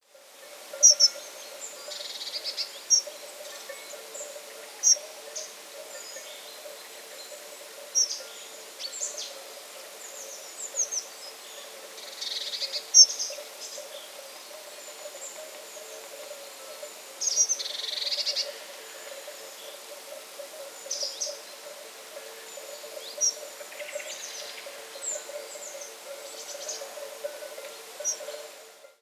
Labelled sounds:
Dunnock (Prunella modularis)
- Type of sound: call
- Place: Saint-Louis-et-Parahou, Aude, Occitanie, France
- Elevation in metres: 900
- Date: 2020-10-30 17:20